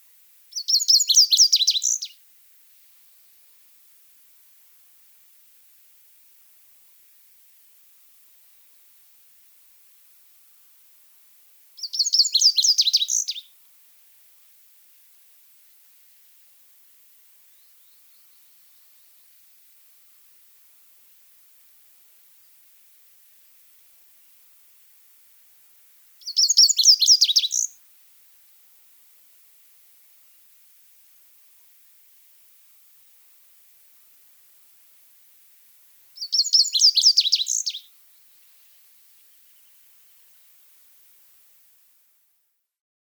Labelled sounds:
Lazuli Bunting (Passerina amoena)
- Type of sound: song